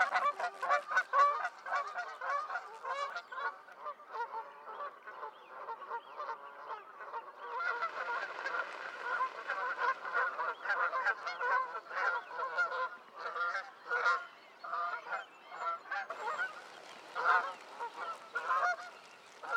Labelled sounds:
Canada Goose (Branta canadensis)
- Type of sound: call